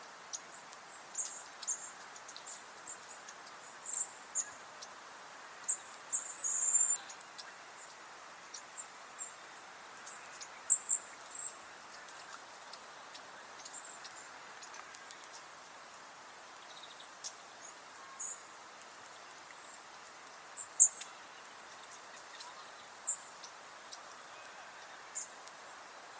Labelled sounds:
Long-tailed Tit (Aegithalos caudatus)
- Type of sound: flight call
- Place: Estuário do Âncora, Caminha, Viana do Castelo, Portugal
- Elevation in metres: 0
- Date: 2022-10-08 18:29